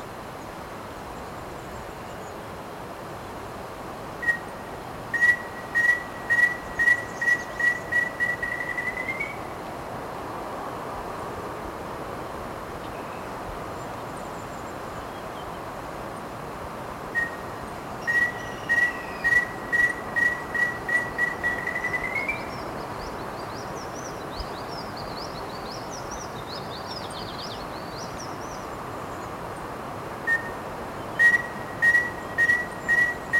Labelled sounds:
Chestnut-naped Antpitta (Grallaria nuchalis)
- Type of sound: song